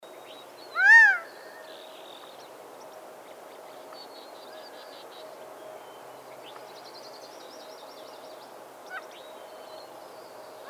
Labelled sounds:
Gambel's Quail (Callipepla gambelii)
- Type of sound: call
- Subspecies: gambelii
- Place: Madera Reserve, Green Valley, Pima County, Arizona, United States
- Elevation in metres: 900
- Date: 2018-04-04 08:49